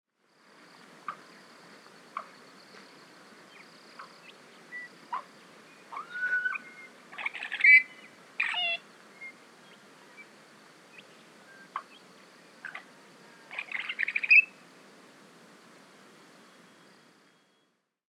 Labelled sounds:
Spiny-cheeked Honeyeater (Acanthagenys rufogularis)
- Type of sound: call, song
- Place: Stud Creek, Sturt National Park, New South Wales, Australia
- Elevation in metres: 120
- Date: 2020-08-27 17:00